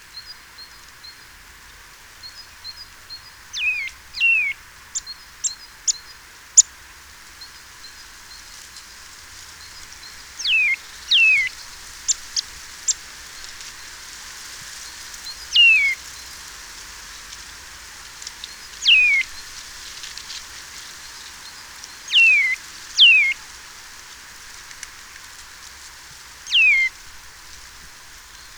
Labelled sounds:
Eurasian Nuthatch (Sitta europaea)
- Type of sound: song